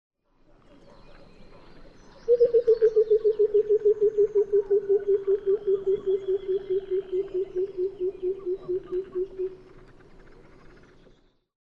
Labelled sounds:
Malagasy Coucal (Centropus toulou)
- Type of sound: song
- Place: Andasibe-Mantadia National Park, Toamasina, Madagascar
- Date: 2012-10-26 07:30